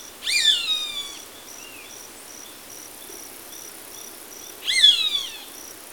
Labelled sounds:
Roadside Hawk (Rupornis magnirostris)
- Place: La Esmeralda (Manizales, Caldas), Colombia
- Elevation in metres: 2200
- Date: 2023-11-10 09:29